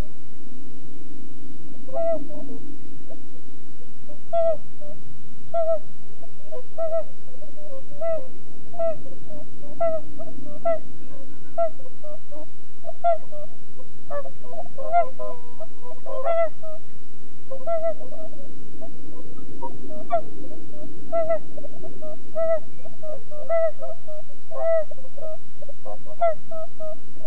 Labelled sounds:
Whooper Swan (Cygnus cygnus)
- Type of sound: call